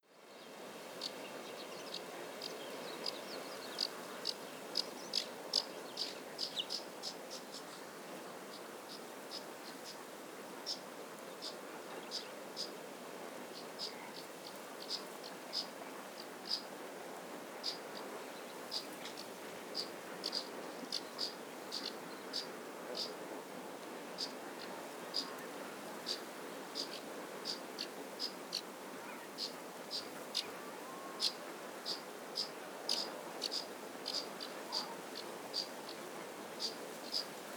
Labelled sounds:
Rock Martin (Ptyonoprogne fuligula)
- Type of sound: flight call
- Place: 10000 Flamingo Lodge, Ethiopia
- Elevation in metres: 1600
- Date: 2018-10-26 16:20
- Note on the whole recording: On a breeding site. High-pass filtered (500Hz, 6dB)